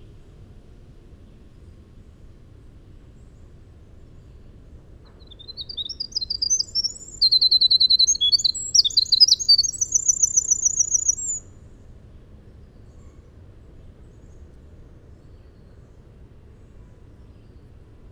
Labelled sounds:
Winter Wren (Troglodytes hiemalis)
- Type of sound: song